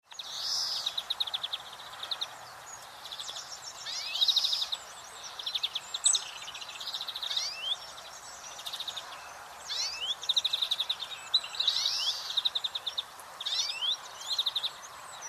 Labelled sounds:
European Greenfinch (Chloris chloris)
- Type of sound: call, flight call, song
- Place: Margem do Rio Minho, Vila Nova de Cerveira, Viana do Castelo, Portugal
- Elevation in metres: 0
- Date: 2020-02-15 07:28